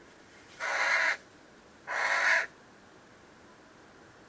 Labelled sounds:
Hooded Crow (Corvus cornix)
- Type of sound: alarm call
- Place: Berlin-Kreuzberg, Germany
- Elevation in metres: 40
- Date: 2022-07-25 09:03